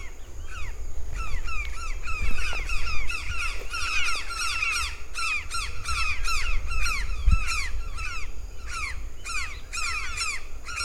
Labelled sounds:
Azure Jay (Cyanocorax caeruleus)
- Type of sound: song